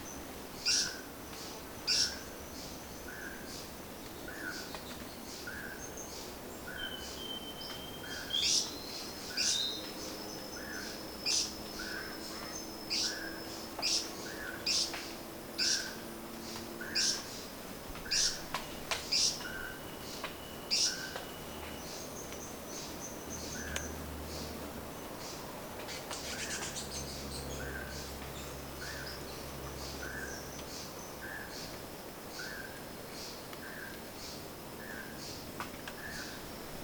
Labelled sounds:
White-whiskered Hermit (Phaethornis yaruqui)